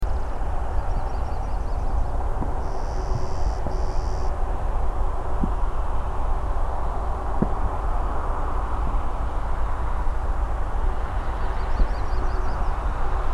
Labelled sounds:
Myrtle Warbler (Setophaga coronata)
- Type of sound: song
- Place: Wood Buffalo (near Fort McMurray), Division No. 16, Alberta, Canada
- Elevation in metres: 260
- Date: 2013-06-01 05:00
- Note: Myrtle warbler song followed by clay-colored sparrow